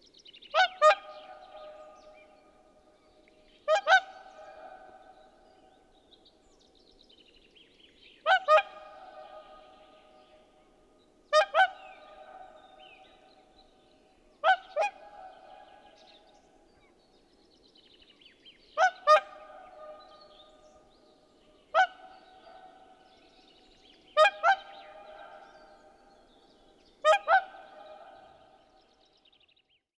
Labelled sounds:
Whooper Swan (Cygnus cygnus)
- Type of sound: alarm call